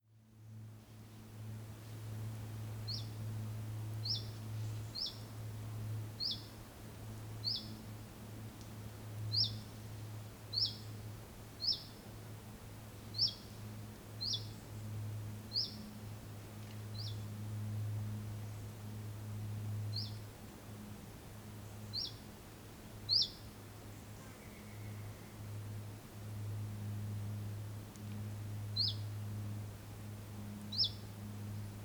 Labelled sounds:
Common Chiffchaff (Phylloscopus collybita)
- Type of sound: call
- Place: Naturpark Stromberg-Heuchelberg, Baden-Württemberg, Germany
- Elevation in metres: 360
- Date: 2017-09-04 17:57
- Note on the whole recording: Sweeoo call. Hidden in the reed. Same bird as XC387307. Common Chiffchaff (Phylloscopus collybita) sweeoo calls 2017